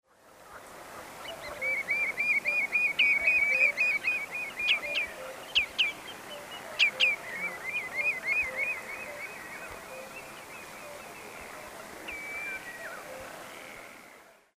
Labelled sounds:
Common Redshank (Tringa totanus)
- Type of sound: flight call
- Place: Gorbacz Nature Reserve, Podlaskie Voivodeship, Poland
- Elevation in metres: 140
- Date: 2017-05-14 13:30